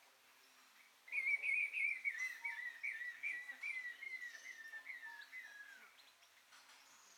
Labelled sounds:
Rufous-browed Peppershrike (Cyclarhis gujanensis)
- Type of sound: song
- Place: Sima de las Cotorras, Ocozocoautla de Espinosa, Chiapas, Mexico
- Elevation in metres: 850
- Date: 2017-10-29 08:00